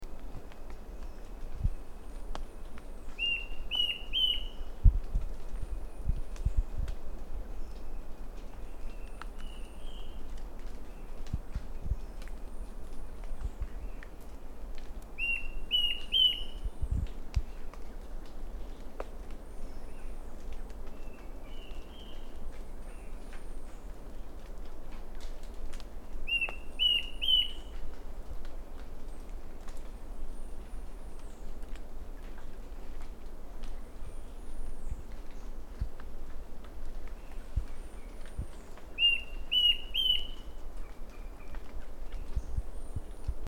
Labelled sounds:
Cundinamarca Antpitta (Grallaria kaestneri)
- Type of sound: song
- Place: Monterredondo, Cundinamarca, Colombia
- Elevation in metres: 2100
- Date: 2008-02-22 10:55
- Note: Fantastic! A not very frequently encountered Grallaria, great views of a sombre clad bird. No playback